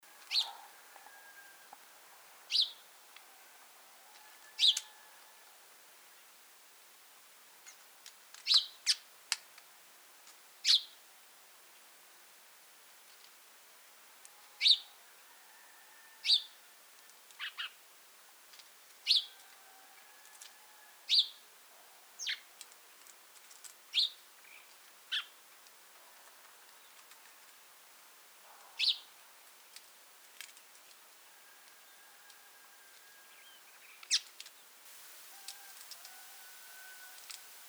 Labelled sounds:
House Sparrow (Passer domesticus)
- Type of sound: call
- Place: Dahna Falls مطعم ومنتجع واجهة تنومة (near Tanomah), Tanomah, Aseer Province, Saudi Arabia
- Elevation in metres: 2200
- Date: 2021-12-03 08:57